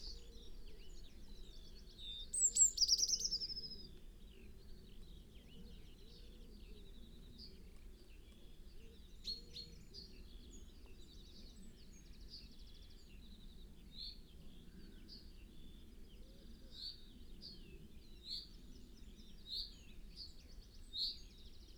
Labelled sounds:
European Robin (Erithacus rubecula)
- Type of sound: song
- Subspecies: melophilus
- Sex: male
- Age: adult
- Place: Ryedale District (near West Lutton), North Yorkshire, England, United Kingdom
- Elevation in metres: 130
- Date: 2023-05-19 06:19